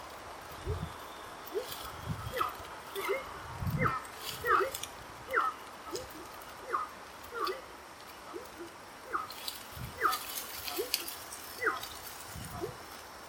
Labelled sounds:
Horned Screamer (Anhima cornuta)
- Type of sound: song
- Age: adult
- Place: Parque Estadual Altamiro de Moura Pacheco, Goianápolis, Goiás, Brazil
- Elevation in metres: 800
- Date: 2022-08-13 10:29